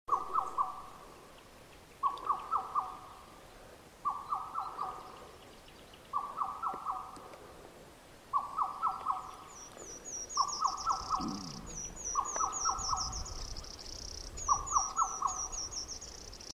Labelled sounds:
Madagascar Cuckoo (Cuculus rochii)
- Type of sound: call
- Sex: male
- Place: Parc Mosa, Mangily, Ifaty, Toliara II, Toliara, Madagascar
- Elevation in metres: 20
- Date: 2013-11-18 07:00